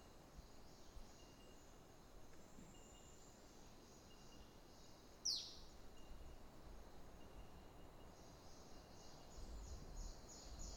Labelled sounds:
Malachite Kingfisher (Corythornis cristatus)
- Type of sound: call